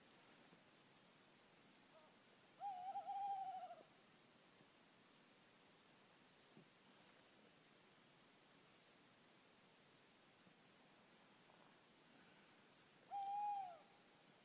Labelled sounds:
Tawny Owl (Strix aluco)
- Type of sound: song
- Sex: male
- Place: Monblanc, Gers, Occitanie, France
- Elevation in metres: 180
- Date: 2016-08-07 21:30